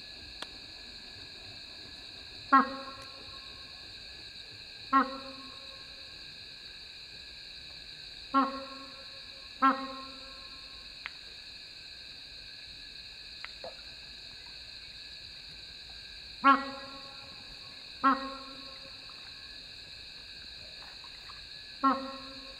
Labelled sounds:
Magpie Goose (Anseranas semipalmata)
- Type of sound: call